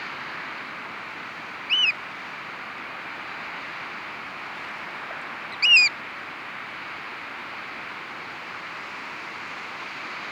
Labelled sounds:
Eurasian Oystercatcher (Haematopus ostralegus)
- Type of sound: nocturnal flight call
- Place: Île-de-Sein, Finistère, Bretagne, France
- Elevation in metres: 0
- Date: 2019-10-09 01:00